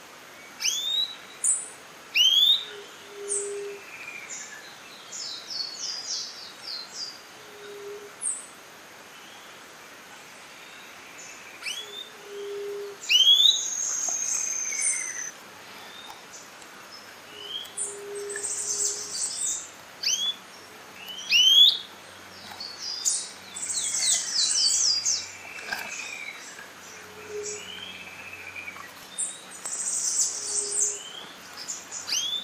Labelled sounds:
Ochre-cheeked Spinetail (Synallaxis scutata)
- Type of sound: song
- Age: adult
- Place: Silvânia, Goiás, Floresta Nacional de Silvânia., Brazil
- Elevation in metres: 950
- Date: 2022-03-11 10:00